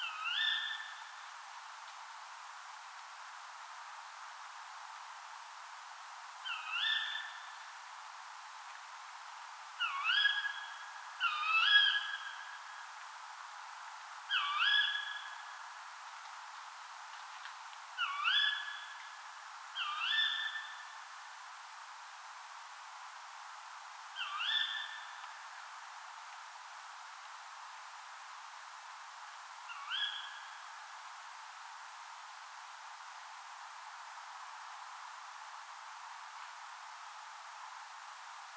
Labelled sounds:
Tawny Owl (Strix aluco)
- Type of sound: call